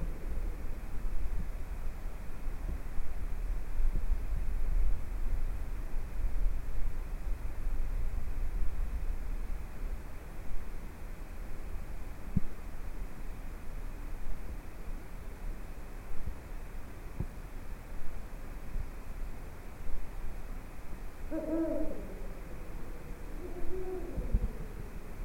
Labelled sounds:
Lesser Horned Owl (Bubo magellanicus)
- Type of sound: song